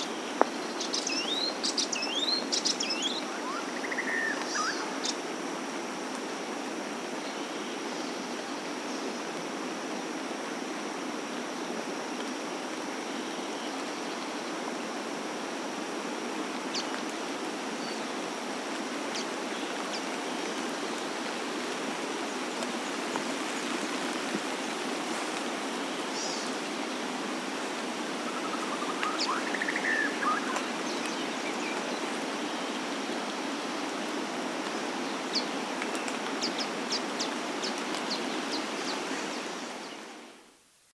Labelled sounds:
Common Waxbill (Estrilda astrild)
- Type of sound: call, song
- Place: Aiea RIdge Oahu Hawaii, United States
- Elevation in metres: 360
- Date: 2017-03-30 12:00